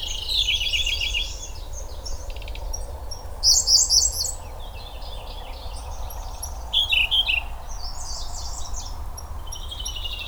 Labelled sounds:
Siberian Blue Robin (Larvivora cyane)
- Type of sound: song